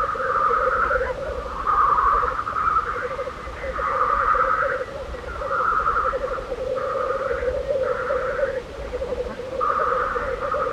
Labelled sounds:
Black Grouse (Lyrurus tetrix)
- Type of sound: song